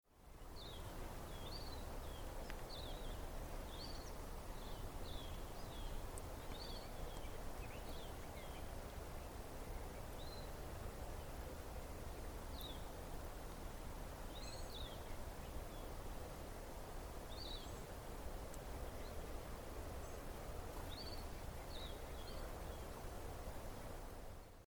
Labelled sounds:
Cape White-eye (Zosterops virens)
- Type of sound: call
- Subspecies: virens
- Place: Mbabane, Swaziland
- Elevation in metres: 1250
- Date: 2010-06-12 07:00